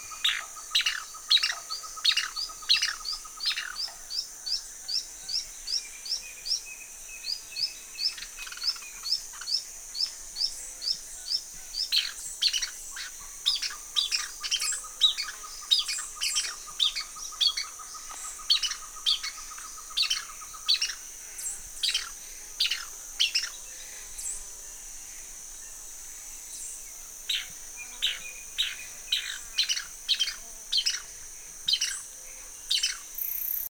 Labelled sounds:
Golden-winged Tody-Flycatcher (Poecilotriccus calopterus)